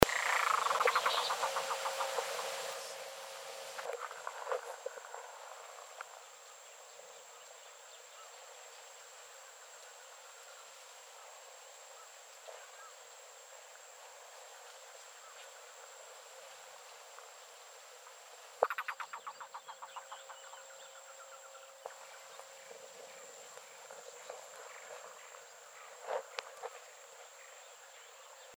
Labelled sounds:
Dark-billed Cuckoo (Coccyzus melacoryphus)
- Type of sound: call
- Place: S Pocone on Transpantaneira, Mato Grosso, Brazil
- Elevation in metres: 115
- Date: 2011-02-21 10:25
- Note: Response to playback from a bird perched about 4m up in trees along the Transpantaneira highway. Recording edited to shorten spaces between vocalizations